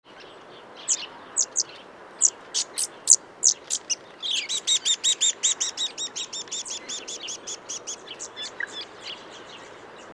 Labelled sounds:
Varied Sittella (Daphoenositta chrysoptera)
- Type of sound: call
- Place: Gulpa Forest, Deniliquin NSW, Australia
- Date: 2011-12-19 19:24